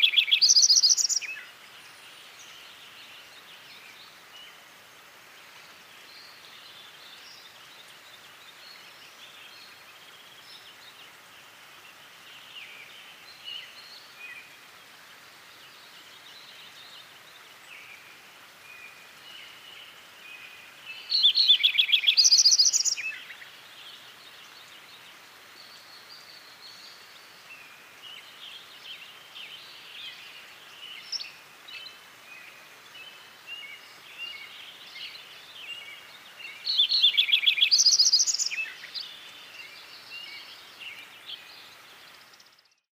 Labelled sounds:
Lincoln's Sparrow (Melospiza lincolnii)
- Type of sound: song